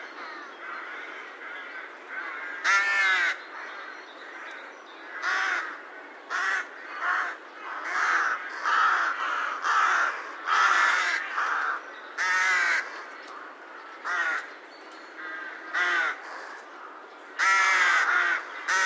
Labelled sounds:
Rook (Corvus frugilegus)
- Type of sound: call